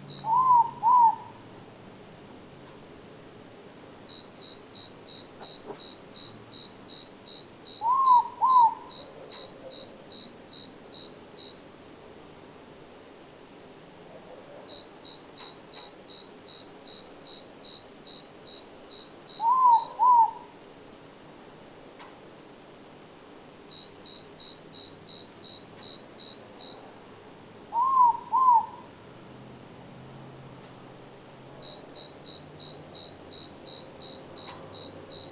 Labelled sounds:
Morepork (Ninox novaeseelandiae)
- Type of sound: call